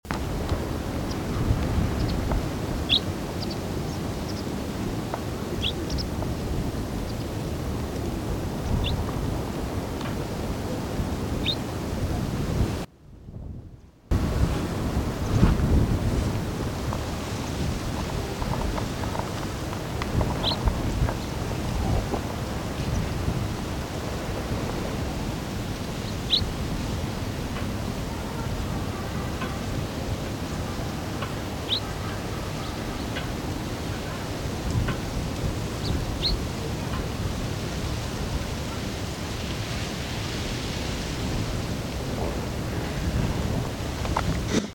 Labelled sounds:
Pallas's Reed Bunting (Emberiza pallasi)
- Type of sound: call
- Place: Fengxian District, Shanghai, China